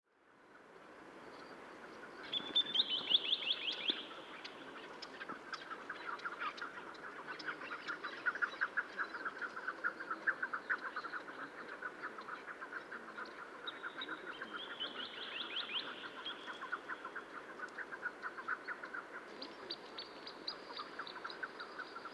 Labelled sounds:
Western Rock Nuthatch (Sitta neumayer)
- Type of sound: call
- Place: Parvar, Mahdishahr, Mazandaran Province, Iran
- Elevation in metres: 1900
- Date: 2017-04-19 18:02